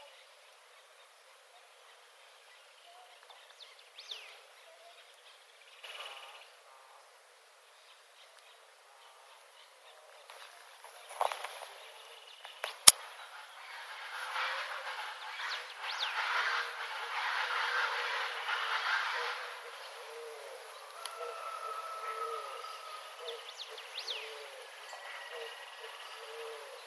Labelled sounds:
Chaco Chachalaca (Ortalis canicollis)
- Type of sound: call